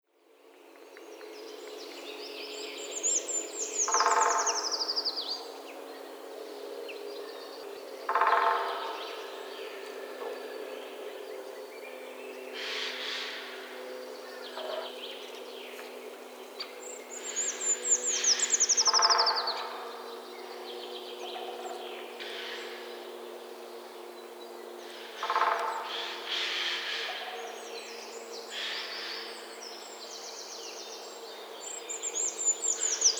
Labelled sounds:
Eurasian Treecreeper (Certhia familiaris)
- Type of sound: song
- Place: Naturpark Stromberg-Heuchelberg, Baden-Württemberg, Germany
- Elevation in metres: 300
- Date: 2015-03-06
- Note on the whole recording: Morning. Edge of deciduous forest